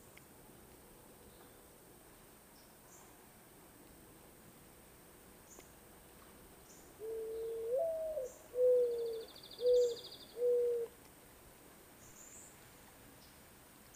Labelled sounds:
Mourning Dove (Zenaida macroura)
- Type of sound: song